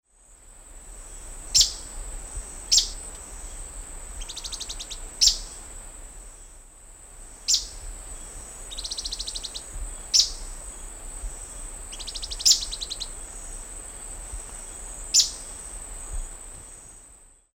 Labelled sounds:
Dusky Leaftosser (Sclerurus obscurior)
- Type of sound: alarm call, call
- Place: Esmeraldas: Reserva Jatun Sacha de Bilsa, Ecuador
- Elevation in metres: 550
- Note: Moore et al. 2013: Bird Sounds of Ecuador DVD 2 birds. Interval shortened